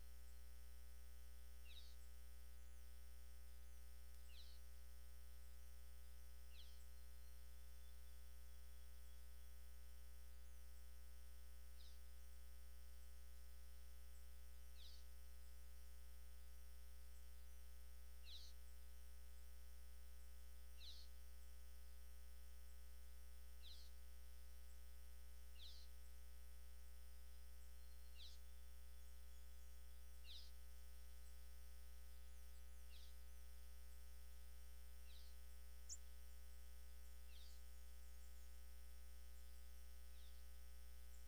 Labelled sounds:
Red-eyed Vireo (Vireo olivaceus)
- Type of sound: alarm call